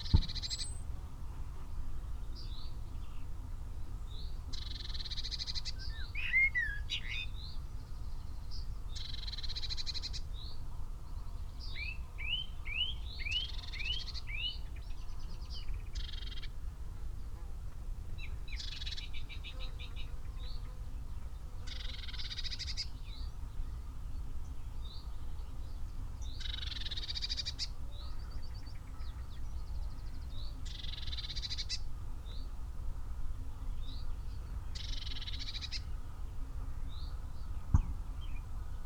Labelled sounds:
Song Thrush (Turdus philomelos)
- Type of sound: song